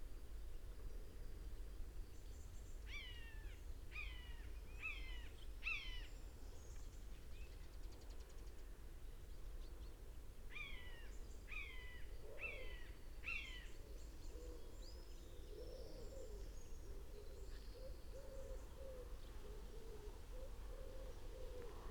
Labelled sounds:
Common Buzzard (Buteo buteo)